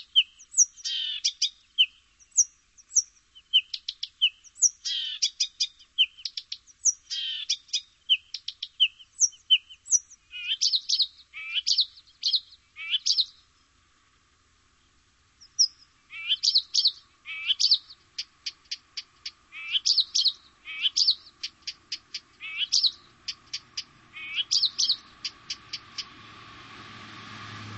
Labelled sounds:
Blyth's Reed Warbler (Acrocephalus dumetorum)
- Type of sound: song